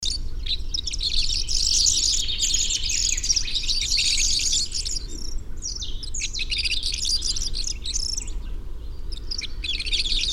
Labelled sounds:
Corn Bunting (Emberiza calandra)
- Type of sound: call, flight call
- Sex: female, male
- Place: Ryedale District (near West Lutton), North Yorkshire, England, United Kingdom
- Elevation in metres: 90
- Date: 2010-02-20 08:05
- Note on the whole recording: Corn bunting roost ... parabolic ... birds scarers